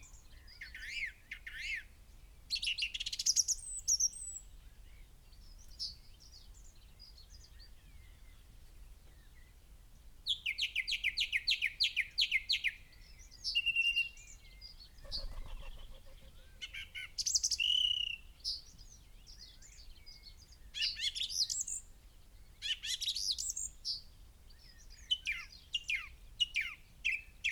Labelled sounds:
Song Thrush (Turdus philomelos)
- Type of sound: song